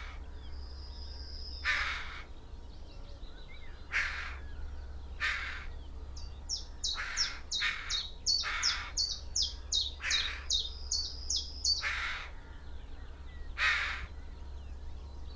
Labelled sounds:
Carrion Crow (Corvus corone)